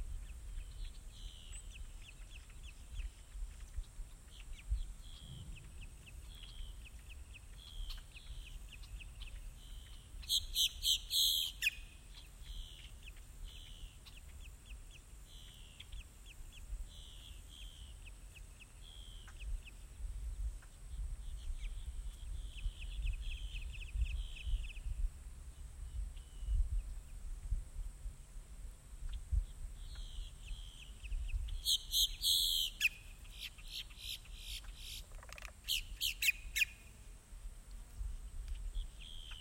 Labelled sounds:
Boat-tailed Grackle (Quiscalus major)
- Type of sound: call